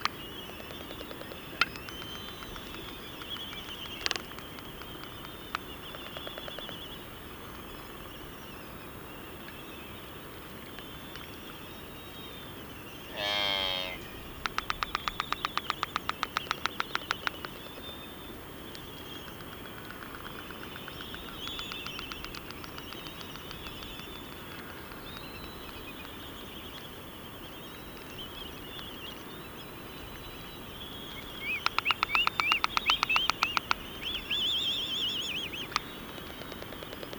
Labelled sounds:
Black-footed Albatross (Phoebastria nigripes)